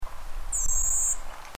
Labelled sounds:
Spotted Towhee (Pipilo maculatus)
- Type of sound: call
- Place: Rocky Point Bird Observatory, Metchosin, Vancouver Island, BC, Canada
- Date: 2012-09-20 10:16